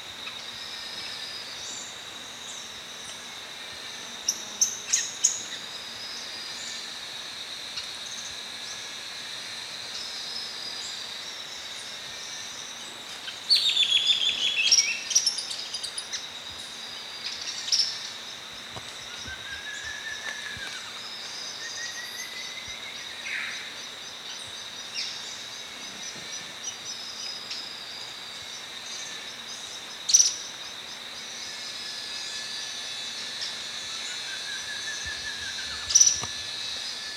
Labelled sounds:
Ochre-breasted Foliage-gleaner (Anabacerthia lichtensteini)
- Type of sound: call